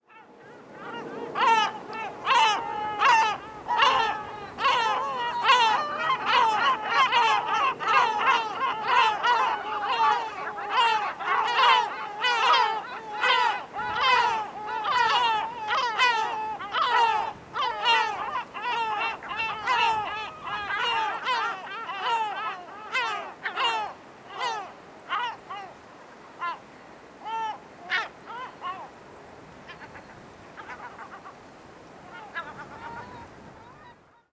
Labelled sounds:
Yellow-legged Gull (Larus michahellis)
- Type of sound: alarm call, call, flight call
- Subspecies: michahellis
- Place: Marseille, Bouches-du-Rhône, Provence-Alpes-Côte d'Azur, France
- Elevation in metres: 50
- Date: 2015-07-13 22:00
- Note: A small group of birds calling and surfing on a strong wind at dusk. Tettigonia viridissima bushcricket in the background. High-pass filter (300Hz, 6dB)